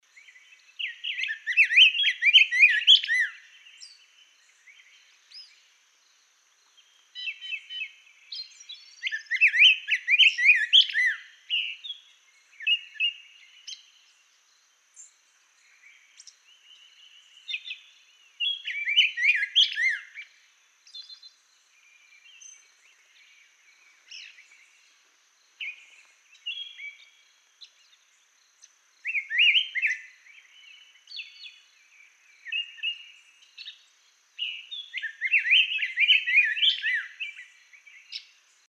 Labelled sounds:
Yellow Grosbeak (Pheucticus chrysopeplus)
- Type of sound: song
- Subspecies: aurantiacus
- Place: Campamento El Triunfo, Chiapas, Mexico
- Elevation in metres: 1900
- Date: 2015-03-24 18:07
- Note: the strong singer recorded earlier this afternoon high on forest edge, but took off shortly after the start of this recording; (Individual No 1, 2nd recording today)